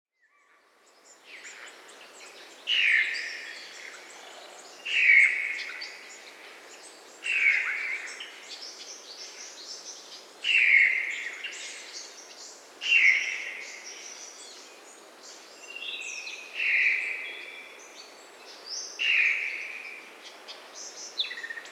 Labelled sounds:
Satin Bowerbird (Ptilonorhynchus violaceus)
- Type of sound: call
- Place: Enfield State Forest, New South Wales, Australia
- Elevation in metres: 1100
- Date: 2020-06-26 08:00